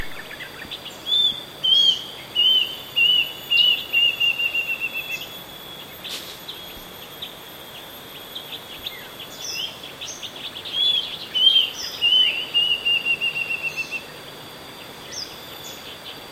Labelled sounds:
Plaintive Cuckoo (Cacomantis merulinus)
- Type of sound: song
- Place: Carita, Kabupaten Pandeglang, Banten, Indonesia
- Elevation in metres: 10
- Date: 2015-05-15 09:30